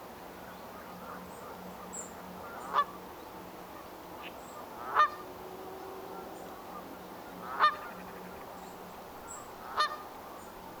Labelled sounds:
Canada Goose (Branta canadensis)
- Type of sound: call
- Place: Greenaways, Otmoor RSPB, Oxfordshire, England, United Kingdom
- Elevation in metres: 60
- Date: 2021-10-03 8:52
- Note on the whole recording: Bird calling from a pond on a floodplain, in the latter part joined by another bird. No edits, recorded using Olympus LS-P1